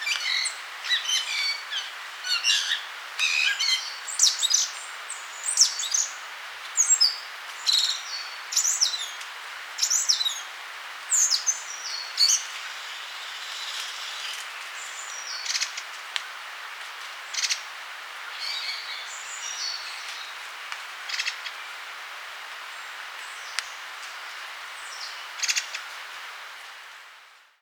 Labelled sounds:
Common Blackbird (Turdus merula)
- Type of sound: song